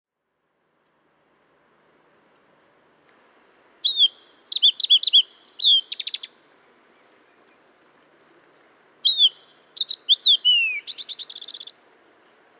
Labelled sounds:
Sooty Fox Sparrow (Passerella unalaschcensis)
- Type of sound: song
- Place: Seward, Kenai Peninsula Borough, Alaska, United States
- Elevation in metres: 30
- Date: 2017-06-17 05:38